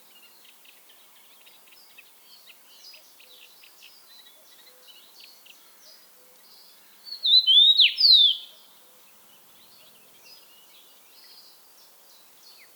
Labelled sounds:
Common Rosefinch (Carpodacus erythrinus)